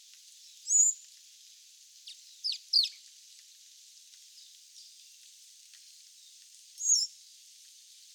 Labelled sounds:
Yellow-winged Tanager (Thraupis abbas)
- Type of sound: call
- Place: Quintana Roo, Coba Ruins, Mexico
- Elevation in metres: 20
- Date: 2016-08-14 14:30